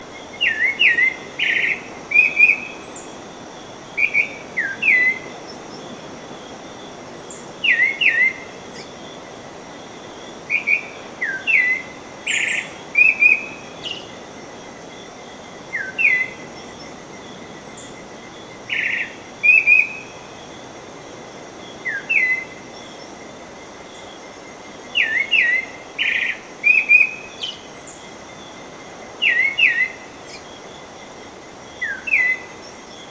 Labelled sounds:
White-chinned Thrush (Turdus aurantius)
- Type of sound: song
- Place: Drapers, Portland, Jamaica
- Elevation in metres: 30
- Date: 2010-04-12 04:42